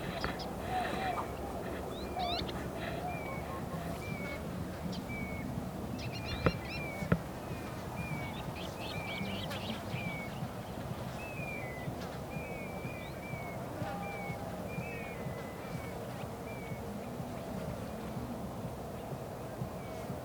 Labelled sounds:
Scissor-tailed Kite (Chelictinia riocourii)